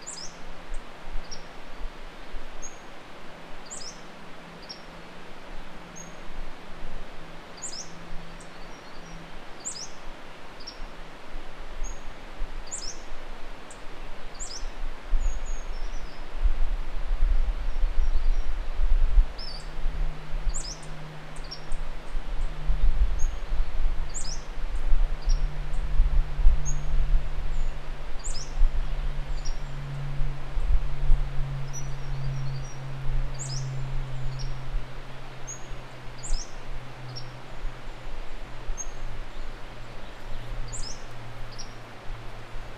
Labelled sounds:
Pacific-slope Flycatcher (Empidonax difficilis)
- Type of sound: song